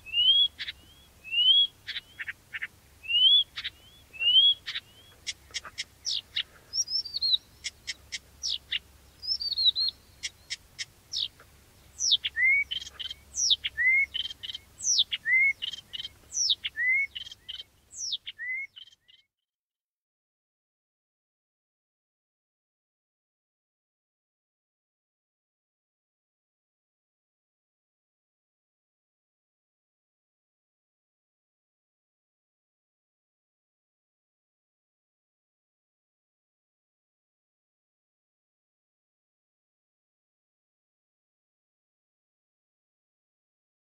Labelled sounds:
Blyth's Reed Warbler (Acrocephalus dumetorum)